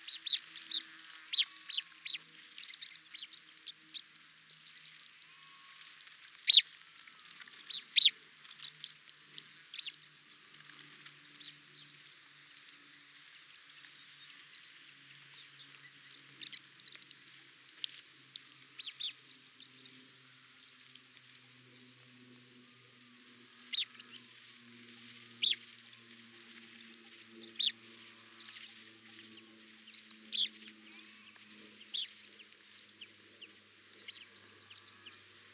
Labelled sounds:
Richard's Pipit (Anthus richardi)
- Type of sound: flight call
- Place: Arrondissement d'Arles (near Saint-Martin-de-Crau), Bouches-du-Rhone, Provence-Alpes-Côte d'Azur, France
- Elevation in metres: 20
- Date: 2022-11-13 09:00